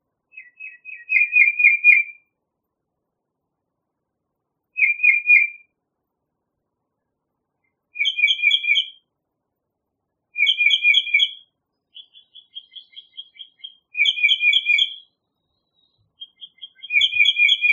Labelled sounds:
Northern Mockingbird (Mimus polyglottos)
- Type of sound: call